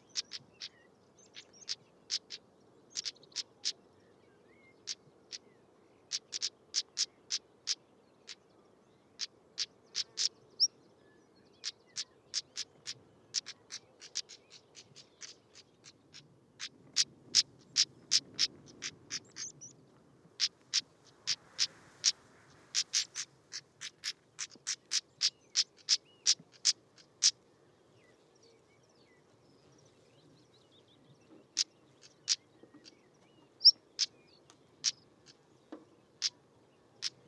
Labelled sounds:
European Stonechat (Saxicola rubicola)
- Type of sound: call